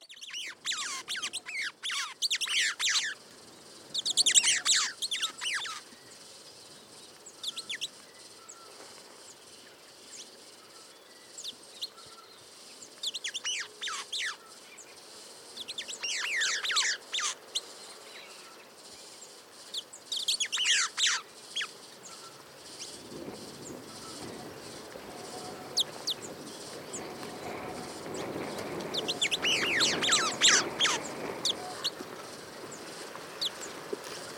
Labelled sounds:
Yellow Cardinal (Gubernatrix cristata)
- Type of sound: call, duet
- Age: adult
- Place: Mercedes Department, Corrientes, Argentina
- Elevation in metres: 70
- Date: 2022-12-14 10:00